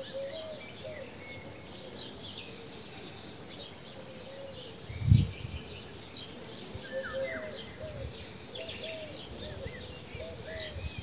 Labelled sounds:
Eurasian Collared Dove (Streptopelia decaocto)
- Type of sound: song